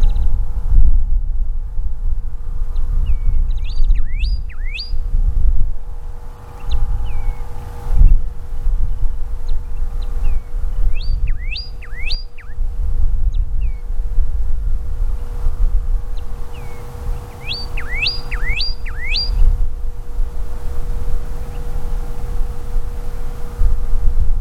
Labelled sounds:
Pyrrhuloxia (Cardinalis sinuatus)
- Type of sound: song